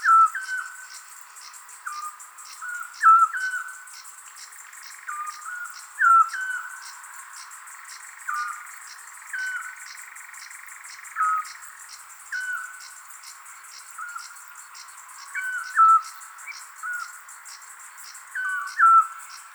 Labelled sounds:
Eurasian Scops Owl (Otus scops)
- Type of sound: song